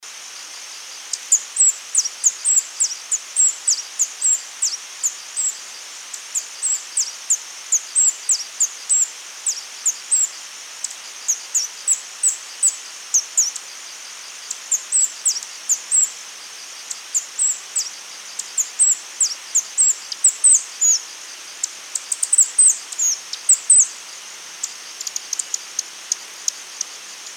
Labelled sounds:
Red-keeled Flowerpecker (Dicaeum australe)
- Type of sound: song
- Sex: male
- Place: Maragusan (San Mariano) (near Maragusan), Compostela Valley, Davao Region, Philippines
- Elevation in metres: 750
- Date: 2020-02-13 08:00
- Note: Two birds interaction, at least one male